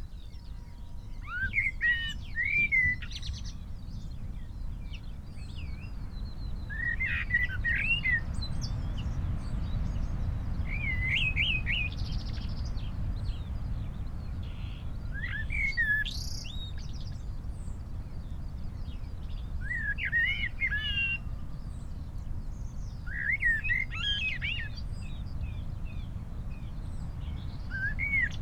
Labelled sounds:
Common Blackbird (Turdus merula)
- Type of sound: song